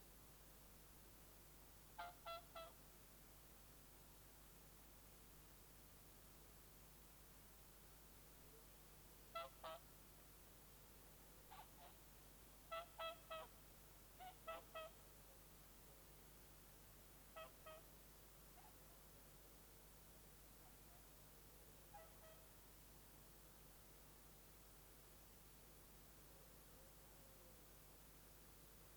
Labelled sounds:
Whooper Swan (Cygnus cygnus)
- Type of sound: nocturnal flight call